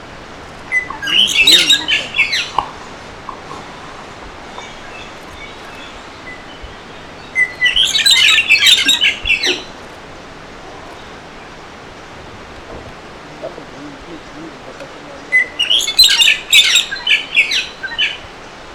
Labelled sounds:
Golden-tufted Mountain Grackle (Macroagelaius imthurni)
- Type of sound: song
- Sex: female, male
- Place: La Escalera - Canaima National Park - Venezuela, Venezuela
- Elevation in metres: 1400
- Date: 2017-01-29 19:00